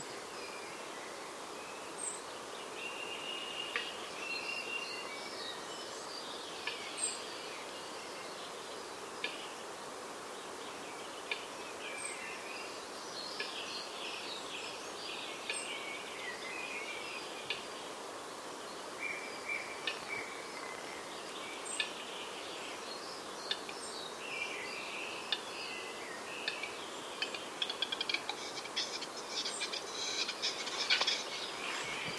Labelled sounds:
Western Capercaillie (Tetrao urogallus)
- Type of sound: song